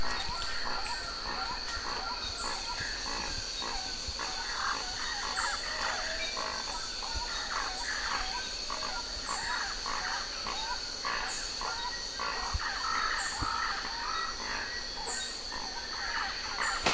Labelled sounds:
Marail Guan (Penelope marail)
- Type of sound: call
- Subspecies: jacupeba
- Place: Caracaraí, Roraima, Brazil
- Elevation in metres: 100
- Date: 2016-01-20 10:30